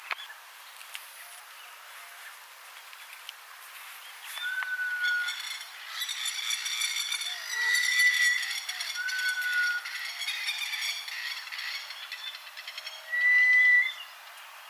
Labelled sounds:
Mangrove Robin (Peneothello pulverulenta)
- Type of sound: song
- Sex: female, male
- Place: Bayview, Darwin Municipality, Northern Territory, Australia
- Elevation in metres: 10
- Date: 2019-08-26 07:30
- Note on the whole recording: Two individuals calling , male and female, in mangroves near Bayview Marina walkway